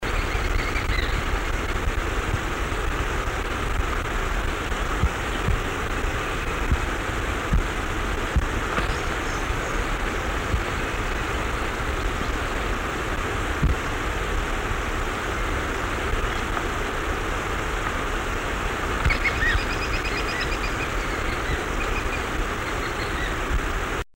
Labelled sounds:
Rusty-headed Spinetail (Synallaxis fuscorufa)
- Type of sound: song
- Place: San Lorenzo arriba (PNN Sierra Nevada de Santa Marta), Vereda San Lorenzo, Mpio San Lorenzo, Magdalena, Colombia
- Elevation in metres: 2300
- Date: 2000-11-02